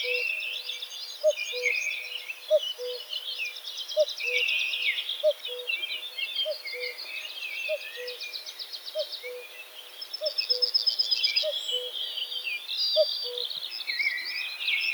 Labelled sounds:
Common Cuckoo (Cuculus canorus)